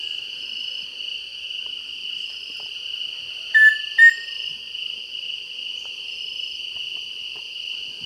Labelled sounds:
Rufous-breasted Antthrush (Formicarius rufipectus)
- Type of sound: song
- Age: adult
- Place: Plataforma, San Martin, Peru
- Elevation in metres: 1600
- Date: 2022-11-09 07:30